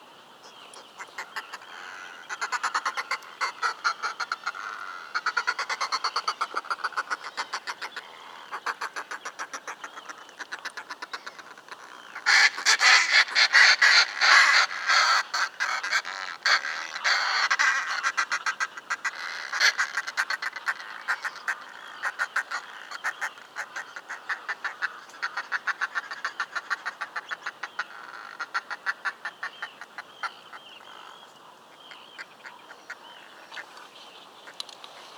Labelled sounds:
Northern Fulmar (Fulmarus glacialis)
- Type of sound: call
- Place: Arnarstapi, Western Region, Iceland
- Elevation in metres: 10
- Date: 2018-07-14 11:00